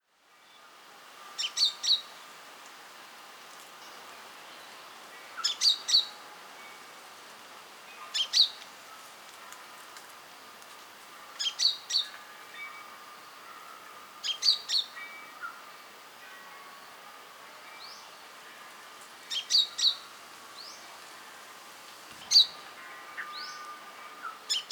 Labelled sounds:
Brown-throated Sunbird (Anthreptes malacensis)
- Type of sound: song
- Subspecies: malacensis
- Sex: male
- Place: Thai Samakkhi Village, Amphoe Wang Nam Khiao, Chang Wat Nakhon Ratchasima, Thailand
- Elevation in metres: 440
- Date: 2020-09-06 11:06
- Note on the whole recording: Male singing. Olive-backed Sunbird (likely XC607936) in background. This cut offers a nice study of the main difference in vocal quality between these two species